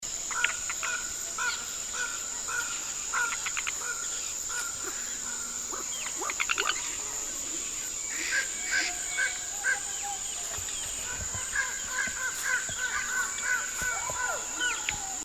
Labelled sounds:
Bismarck Crow (Corvus insularis)
- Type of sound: flight call
- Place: Kilu Ridge, Kimbe Bay, New Britain, Papua New Guinea
- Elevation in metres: 200
- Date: 2009-07-18 17:00
- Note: This taxon probably a good species: Island Crow